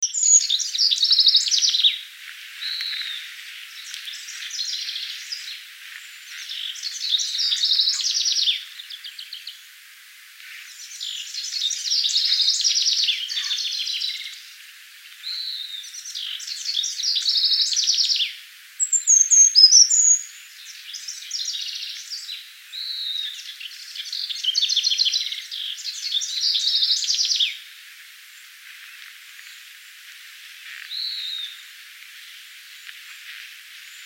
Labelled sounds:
Brown Creeper (Certhia americana)
- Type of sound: song
- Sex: male
- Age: adult
- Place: Oak Island, Sauvie Island, Multnomah County, Oregon, United States
- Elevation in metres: 10
- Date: 2020-05-24 14:56